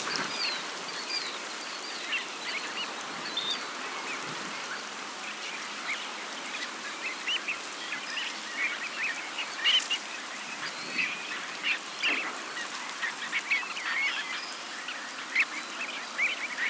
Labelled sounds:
Dunlin (Calidris alpina)
- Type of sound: call